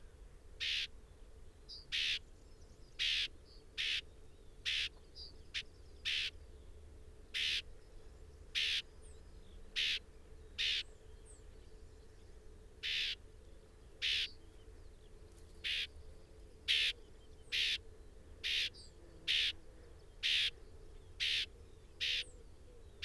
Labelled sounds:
Common Whitethroat (Curruca communis)
- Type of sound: call